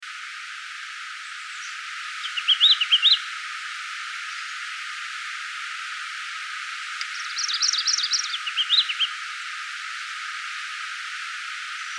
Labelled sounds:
Bianchi's Warbler (Phylloscopus valentini)
- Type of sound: song
- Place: Primeval Forest area, Jiuzhaigou National Park, Sichuan, China
- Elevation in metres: 3000
- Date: 2012-05-27 09:40
- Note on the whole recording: Singing from quite low in the understorey and lower canopy of mixed forest